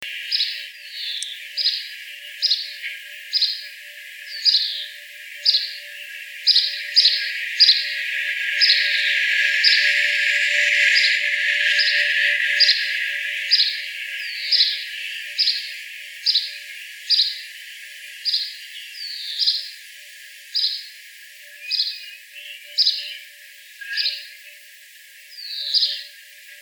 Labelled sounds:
European Greenfinch (Chloris chloris)
- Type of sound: song
- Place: Bobingen / Schwettinger -in Bayern, Germany
- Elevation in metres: 516
- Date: 2019-07-18